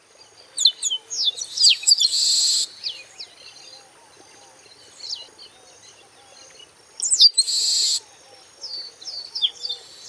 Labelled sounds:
Chestnut-capped Blackbird (Chrysomus ruficapillus)
- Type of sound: call, song
- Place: Taquaral de Goiás, Taquaral de Goiás, Goiás, Brazil
- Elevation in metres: 750
- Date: 2022-03-03 8:41